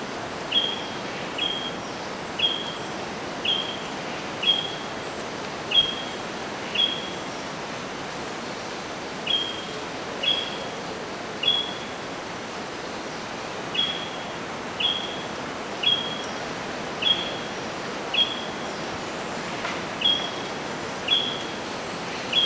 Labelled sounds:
Olive Sunbird (Cyanomitra olivacea)
- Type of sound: call